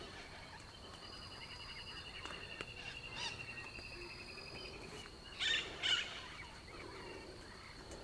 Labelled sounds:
White-browed Antbird (Myrmoborus leucophrys)
- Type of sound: song
- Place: Feijó, Acre - Gleba Afluente, Brazil
- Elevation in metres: 220
- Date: 2017-08-19 05:50